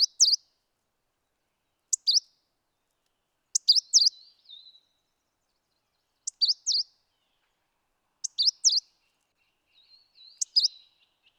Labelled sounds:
Blyth's Leaf Warbler (Phylloscopus reguloides)